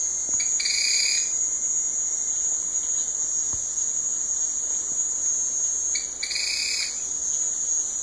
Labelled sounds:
Helmeted Pygmy Tyrant (Lophotriccus galeatus)
- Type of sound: call
- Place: Cristalino Jungle Lodge, MT, Brazil
- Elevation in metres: 260
- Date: 2017-08-11 09:00